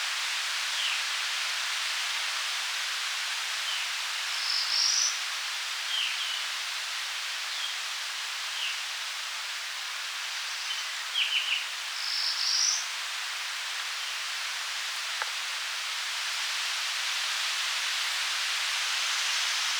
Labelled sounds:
Cerulean Warbler (Setophaga cerulea)
- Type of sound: song